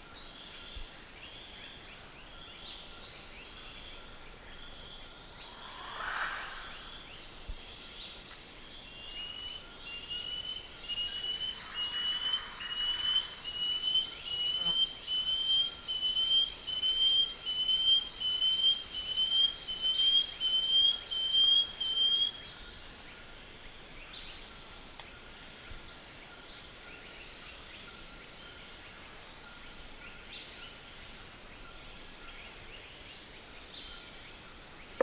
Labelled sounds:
Banded Antbird (Dichrozona cincta)
- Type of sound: song